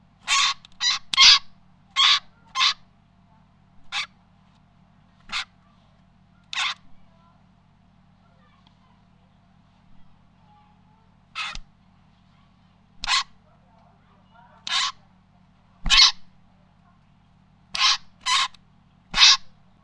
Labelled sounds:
Eurasian Reed Warbler (Acrocephalus scirpaceus)
- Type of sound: Distress call
- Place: Straumsbukta, Norway
- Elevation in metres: 20
- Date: 2009-09-15 10:00